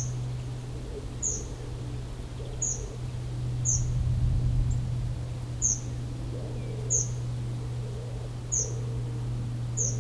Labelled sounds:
Spotted Flycatcher (Muscicapa striata)
- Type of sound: begging call